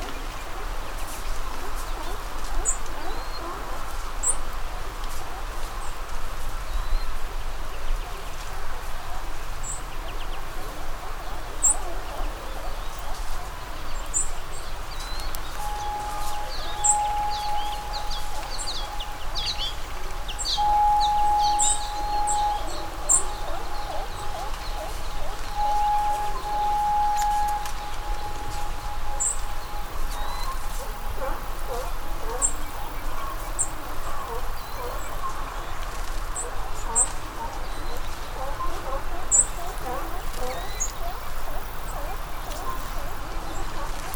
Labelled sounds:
White-crowned Sparrow (Zonotrichia leucophrys)
- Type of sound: flight call